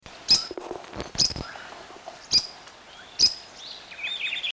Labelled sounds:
Pacific Parrotlet (Forpus coelestis)
- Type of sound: call
- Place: near Sozoranga, Loja, Ecuador
- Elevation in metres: 1000
- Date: 1991-02-05
- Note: Previously published on AVoCet as AV10225. Certainty: 100%. ID determined by: not specifically indicated; recordist normally sees birds recorded and indicates if any question; familiar. GPS: Google Earth